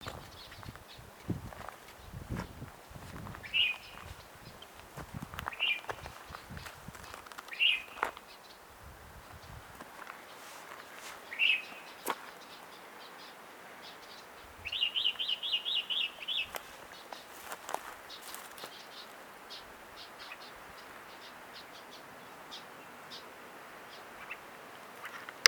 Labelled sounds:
Arabian Waxbill (Estrilda rufibarba)
- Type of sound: call, flight call
- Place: Tanomah, Tanomah, Aseer Province, Saudi Arabia
- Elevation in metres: 2200
- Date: 2020-07-10 09:00
- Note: A flock flying from a juniper and settling on a patch of ground nearby to feed